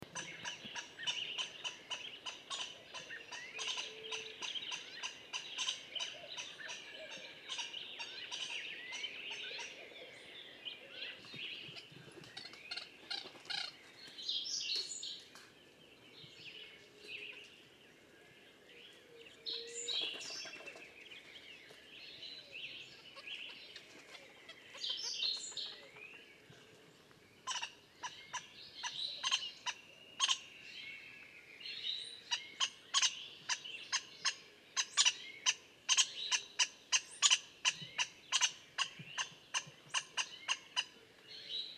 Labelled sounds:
Pale-billed Woodpecker (Campephilus guatemalensis)
- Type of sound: call
- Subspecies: nelsoni
- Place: Reserva Ecológica Sierra de San Juan--La Noria, Nayarit, Mexico
- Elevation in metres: 1300
- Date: 2019-04-26 06:45
- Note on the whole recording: interval altered at 0:11; four birds around, mostly quiet; interval altered again at 0:27, after which primarily two of the four birds, mostly perched, but in flight at 1:04 briefly, mostly on live trunks and large side branches of large trees in disturbed forest; fairly quiet for long periods, then bigger outbursts and quiet to loud interactions, e.g., after 1:04 and 3:49 and 5:01 and 6:12; interval altered at 4:52 and 5:42; as you would gather, quality variable